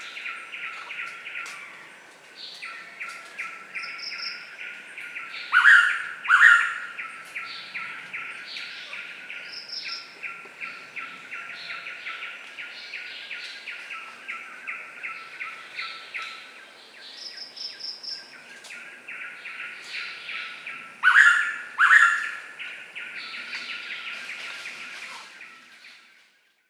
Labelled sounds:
Blue-winged Pitta (Pitta moluccensis)
- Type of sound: song